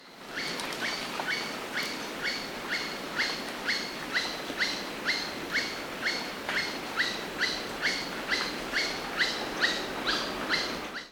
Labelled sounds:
Common Smoky Honeyeater (Melipotes fumigatus)
- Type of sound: call
- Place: near Kumul Lodge, Enga province, Papua New Guinea
- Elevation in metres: 2400
- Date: 2012-07-24 08:00